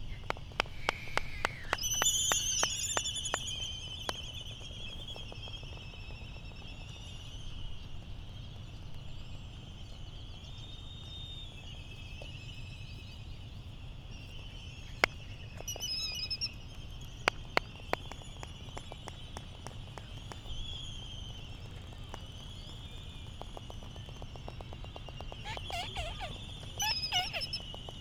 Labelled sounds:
Laysan Albatross (Phoebastria immutabilis)